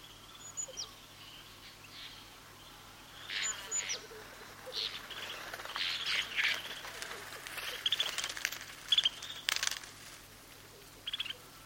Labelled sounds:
Snow Bunting (Plectrophenax nivalis)
- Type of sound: alarm call, call
- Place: Straumsbukta SNI, Norway
- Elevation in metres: 10
- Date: 2012-04-18 07:00